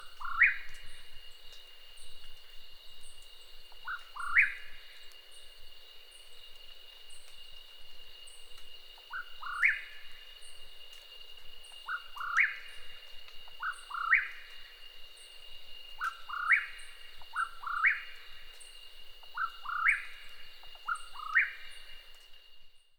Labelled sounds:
Mexican Whip-poor-will (Antrostomus arizonae)
- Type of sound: song
- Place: Cave Creek, Chiricahua Mountains, Cochise County, Arizona, United States
- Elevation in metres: 1570
- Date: 2008-07-10 19:59